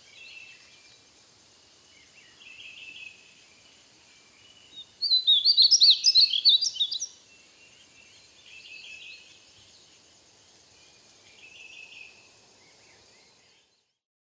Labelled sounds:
Painted Bunting (Passerina ciris)
- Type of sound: song